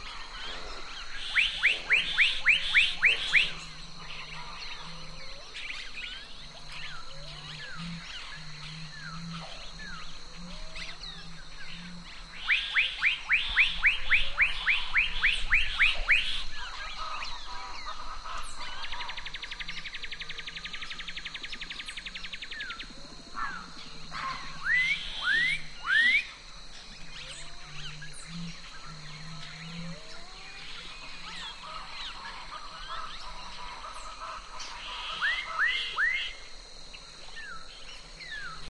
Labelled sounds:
Black-capped Donacobius (Donacobius atricapilla)
- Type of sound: song